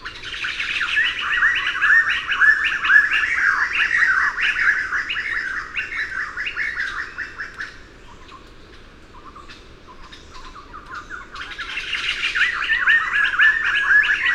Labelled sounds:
Black-hooded Laughingthrush (Garrulax milleti)